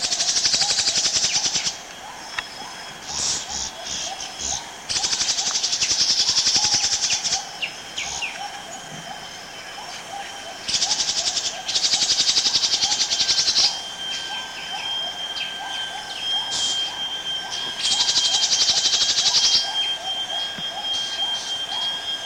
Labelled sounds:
Moustached Babbler (Malacopteron magnirostre)
- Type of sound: call
- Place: Sabah; Danum Valley, near the Bole River, Malaysia
- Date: 1990-09-05
- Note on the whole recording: Previously published on AVoCet as AV5265. Certainty: 100%. ID determined by: not specifically indicated; recordist normally sees birds recorded and indicates if any question; harsh call matches XC 27660. GPS: rough estimate from Google Earth. Habitat: in primary forest. this part of this tape sounds slowed down